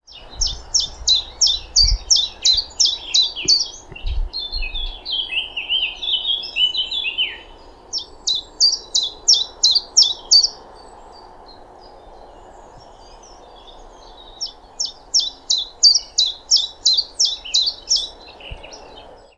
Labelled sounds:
Common Chiffchaff (Phylloscopus collybita)
- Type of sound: song
- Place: Arrondissement de Saint-Brieuc (near Caurel), Côtes-d'Armor, Brittany, France
- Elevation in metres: 240
- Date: 2022-03-28 13:30